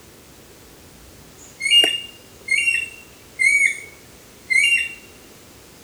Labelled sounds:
Yellow-browed Woodpecker (Piculus aurulentus)
- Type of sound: song
- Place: Estrada Caminho do Inperador (Rebio Tinguá), Duque de Caxias, Rio de Janeiro, Brazil
- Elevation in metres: 900
- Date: 2021-07-13 11:45